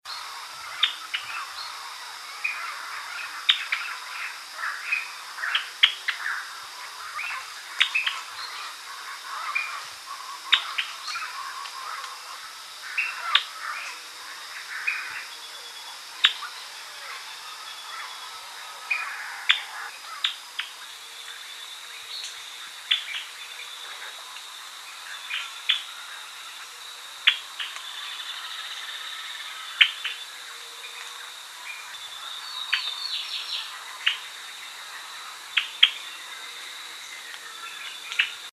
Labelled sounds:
Rusty-fronted Tody-Flycatcher (Poecilotriccus latirostris)
- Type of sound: call
- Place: Rio Pixaim, Poconé, Mato Grosso, Brazil
- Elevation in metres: 120
- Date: 2007-07-09 6:46
- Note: DCB 580-15e